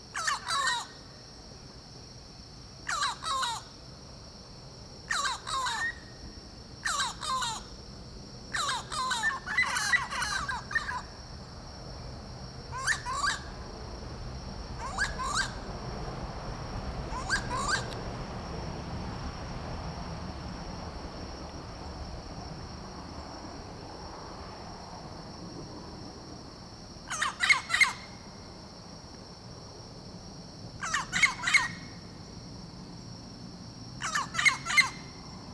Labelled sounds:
Red-browed Amazon (Amazona rhodocorytha)
- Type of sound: song